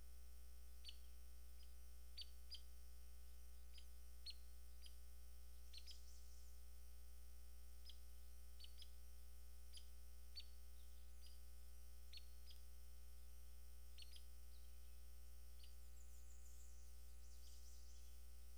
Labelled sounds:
Hairy Woodpecker (Leuconotopicus villosus)
- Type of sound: begging call, call
- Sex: male
- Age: adult
- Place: Peace River Park, Canada
- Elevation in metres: 420
- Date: 1986-07-09 09:30
- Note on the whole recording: As recorded. Mic in parabola. young feeding